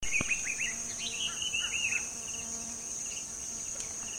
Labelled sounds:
African Paradise Flycatcher (Terpsiphone viridis)
- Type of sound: call, song
- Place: Lusaka East Forest Reserve, Zambia
- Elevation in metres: 1300
- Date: 2014-12-24 07:30